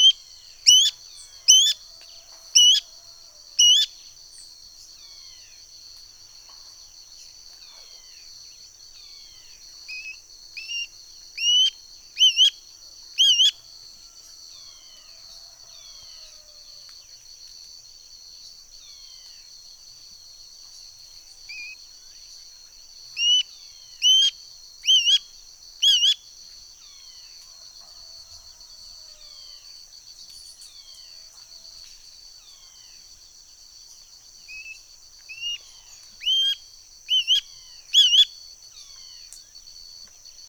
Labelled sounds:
Grey-crowned Flatbill (Tolmomyias poliocephalus)
- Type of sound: song